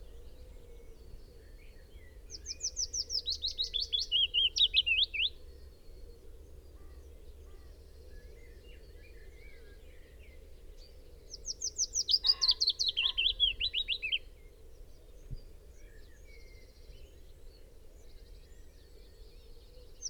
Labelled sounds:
Willow Warbler (Phylloscopus trochilus)
- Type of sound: song